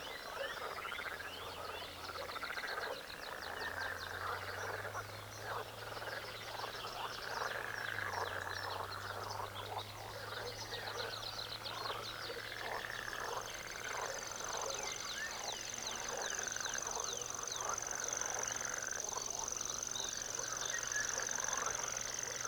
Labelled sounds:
Common Grasshopper Warbler (Locustella naevia)
- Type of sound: song